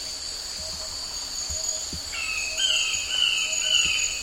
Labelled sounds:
Checker-throated Woodpecker (Chrysophlegma mentale)
- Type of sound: call
- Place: Taman Negara, Pahang, Malaysia
- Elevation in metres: 100
- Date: 2014-07-30 09:00